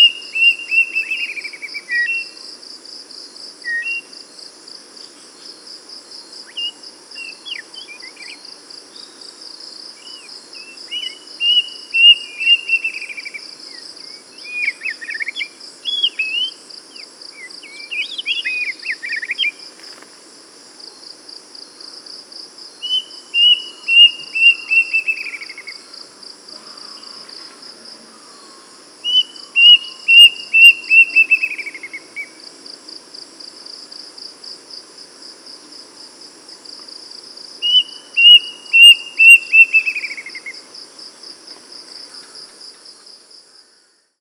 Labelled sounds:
Plaintive Cuckoo (Cacomantis merulinus)
- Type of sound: song